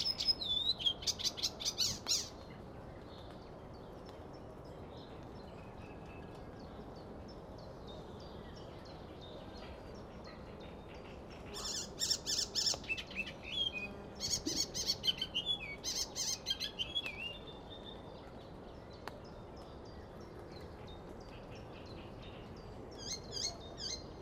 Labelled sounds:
Icterine Warbler (Hippolais icterina)
- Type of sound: song